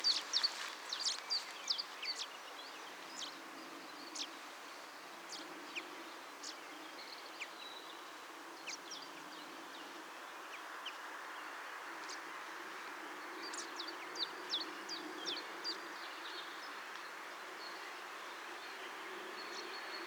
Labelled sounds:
Common Chaffinch (Fringilla coelebs)
- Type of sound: aberrant, flight call
- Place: Moisson, Yvelines, Île-de-France, France
- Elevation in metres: 30
- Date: 2020-03-14 07:30